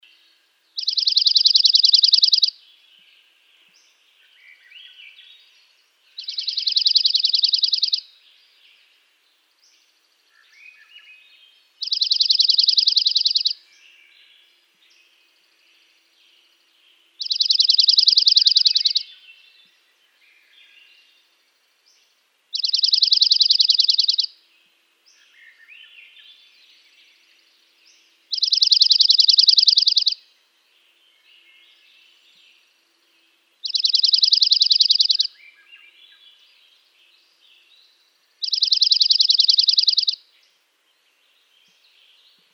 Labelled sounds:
Dark-eyed Junco (Junco hyemalis)
- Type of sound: song
- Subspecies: montanus
- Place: Heather-Dina Provincial Park, near Mackenzie, British Columbia, Canada
- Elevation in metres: 700
- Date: 2014-06-21 04:47